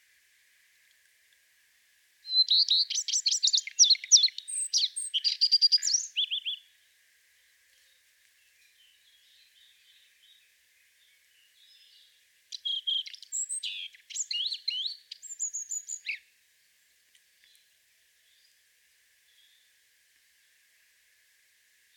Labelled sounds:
Common Redstart (Phoenicurus phoenicurus)
- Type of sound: song